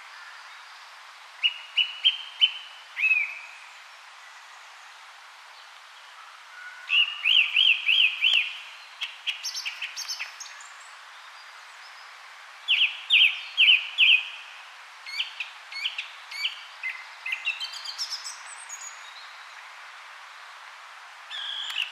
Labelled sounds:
Song Thrush (Turdus philomelos)
- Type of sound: song